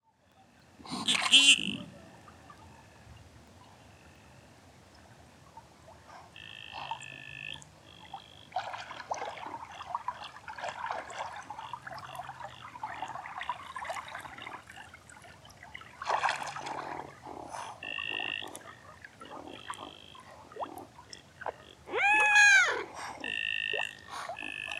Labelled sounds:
Common Goldeneye (Bucephala clangula)
- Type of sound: song
- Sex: male
- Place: Bådahällan, Umeå Municipality, Västerbotten County, Sweden
- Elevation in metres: 0
- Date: 2023-04-12 05:30